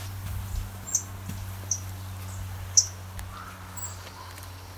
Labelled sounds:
MacGillivray's Warbler (Geothlypis tolmiei)
- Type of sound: call
- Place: Port Townsend, Jefferson County, Washington, United States
- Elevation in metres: 80
- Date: 2019-04-24 14:00
- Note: first tsit is Orange-crowned Warbler; middle and last calls are MacGillivray's